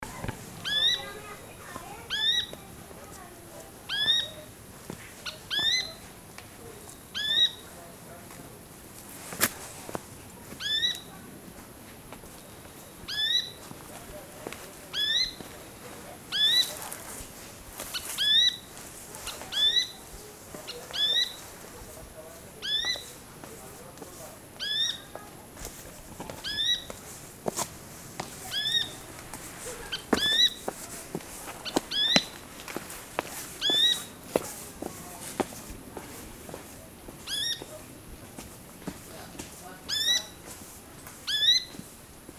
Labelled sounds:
Rufous Spinetail (Synallaxis unirufa)
- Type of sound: call
- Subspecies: unirufa
- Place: Parque Natural Chicaque, Cundinamarca, Colombia
- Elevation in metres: 2300
- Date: 2018-07-08 11:18
- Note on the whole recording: Responding to his own song record